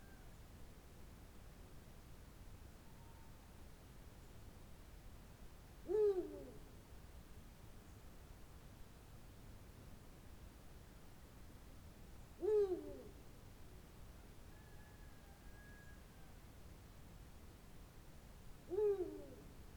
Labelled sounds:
Eurasian Eagle-Owl (Bubo bubo)
- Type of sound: song